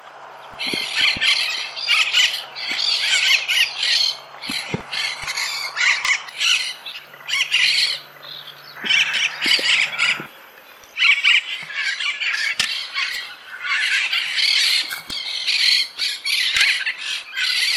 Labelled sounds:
Blue-crowned Parakeet (Thectocercus acuticaudatus)
- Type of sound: song
- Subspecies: acuticaudatus
- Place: Jardim, Mato Grosso do Sul, Brazil
- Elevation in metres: 320
- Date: 2019-03-05 6:44